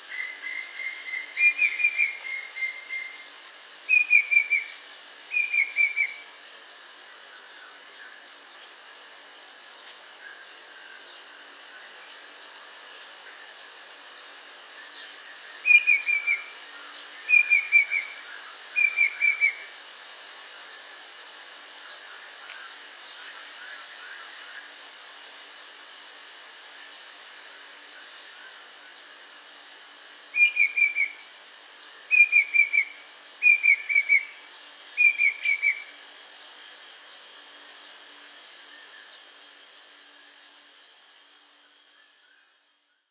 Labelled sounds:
Banded Bay Cuckoo (Cacomantis sonneratii)
- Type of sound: song